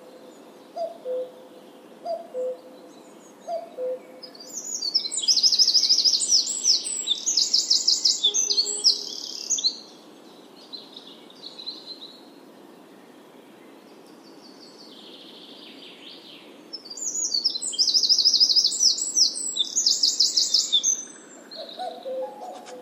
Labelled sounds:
Common Cuckoo (Cuculus canorus)